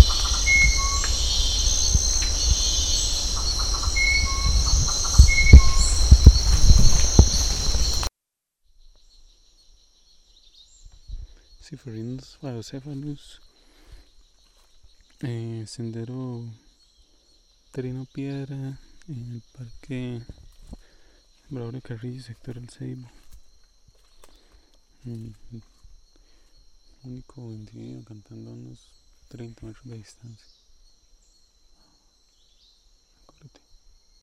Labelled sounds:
Song Wren (Cyphorhinus phaeocephalus)
- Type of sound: song